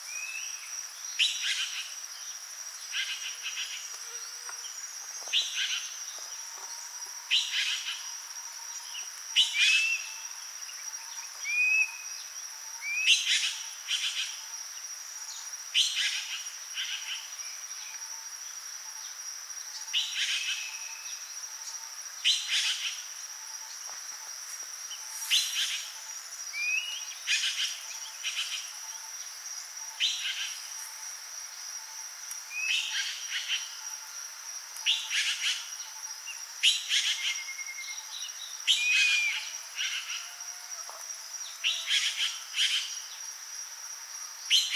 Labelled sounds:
Red-billed Blue Magpie (Urocissa erythroryncha)
- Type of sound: call
- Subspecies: magnirostris
- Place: Ban Kaeng, Si Satchanalai District, Sukhothai, Thailand
- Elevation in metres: 180
- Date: 2021-12-29 09:30